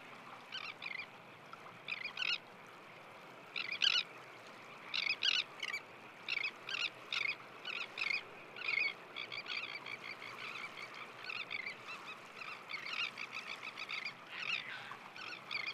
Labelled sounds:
Elegant Tern (Thalasseus elegans)